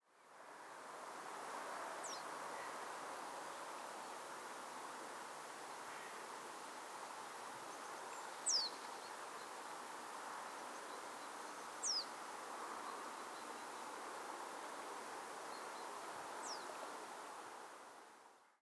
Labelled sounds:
Common Reed Bunting (Emberiza schoeniclus)
- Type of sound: call
- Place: Gemeinde Koblach (near Koblach), Feldkirch District, Vorarlberg, Austria
- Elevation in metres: 420
- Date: 2022-09-11 07:00